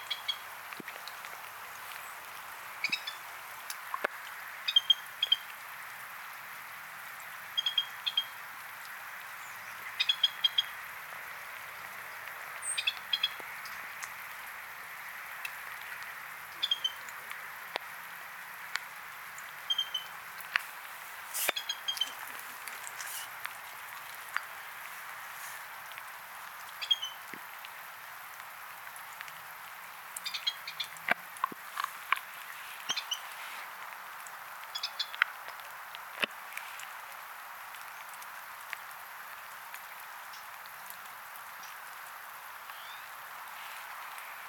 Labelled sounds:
Virginia Rail (Rallus limicola)
- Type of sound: call